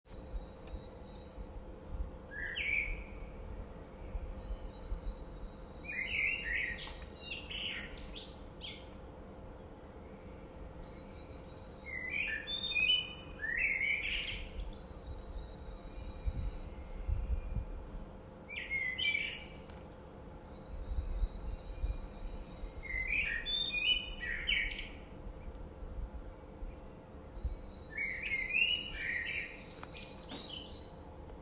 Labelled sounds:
Common Blackbird (Turdus merula)
- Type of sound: song
- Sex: male
- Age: adult
- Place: Leiden, Leiden, Zuid-Holland, Netherlands
- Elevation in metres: 0
- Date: 2022-03-17 05:46